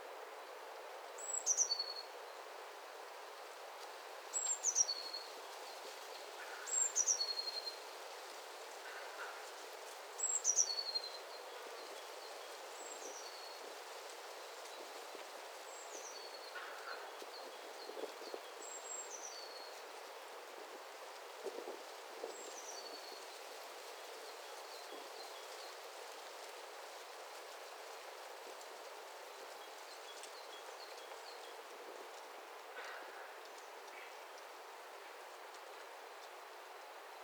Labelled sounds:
Eurasian Blue Tit (Cyanistes caeruleus)